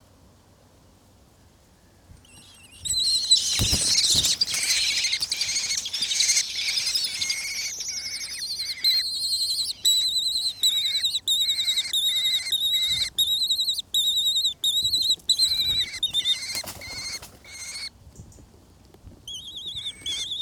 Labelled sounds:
Common Kestrel (Falco tinnunculus)
- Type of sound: begging call, hatchling or nestling
- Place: near Rufforth, York, England, United Kingdom
- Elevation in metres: 10
- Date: 2021-06-18 08:00
- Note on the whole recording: 3 nestlings, eldest c. 20 days old, feeding visit; unprocessed; very close, mic at 20cm